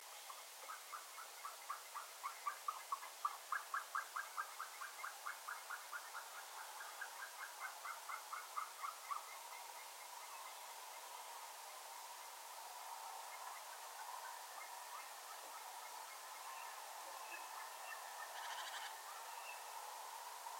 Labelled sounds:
White-tailed Eagle (Haliaeetus albicilla)
- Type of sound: flight call
- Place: Straumsbukta SNI, Norway
- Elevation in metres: 100
- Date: 2017-04-14 09:00